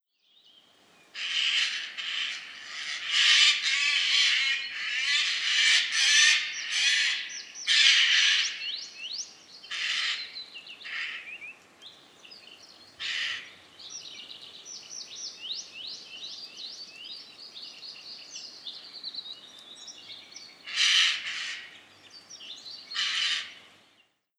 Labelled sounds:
Eurasian Jay (Garrulus glandarius)
- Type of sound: call
- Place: Vindeln, Vindeln Municipality, Västerbottens län, Sweden
- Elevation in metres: 170
- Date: 2021-05-28 06:00